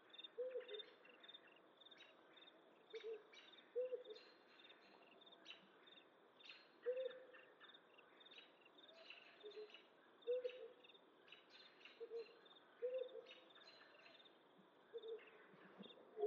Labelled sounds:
Flammulated Owl (Psiloscops flammeolus)